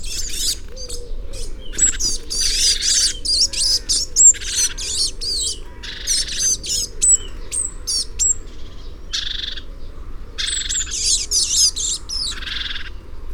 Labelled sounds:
Coal Tit (Periparus ater)
- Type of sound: call
- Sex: male
- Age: juvenile
- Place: Ryedale District (near West Lutton), North Yorkshire, England, United Kingdom
- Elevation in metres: 100
- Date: 2010-08-22 06:49
- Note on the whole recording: Coal tit call ... not filtered ... parabolic ... bit of a mess